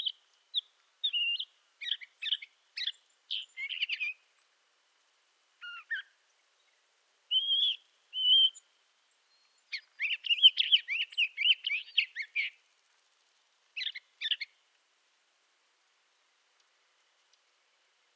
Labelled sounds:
Crissal Thrasher (Toxostoma crissale)
- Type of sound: song